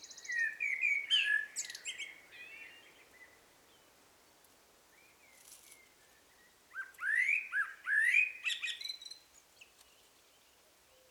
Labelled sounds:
Common Blackbird (Turdus merula)
- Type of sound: song